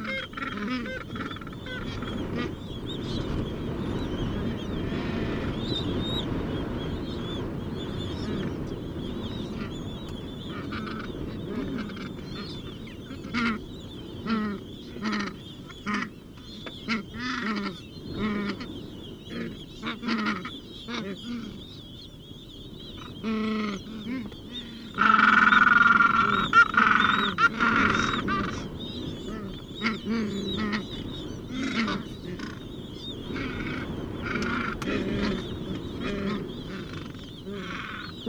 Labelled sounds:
Gentoo Penguin (Pygoscelis papua)
- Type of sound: call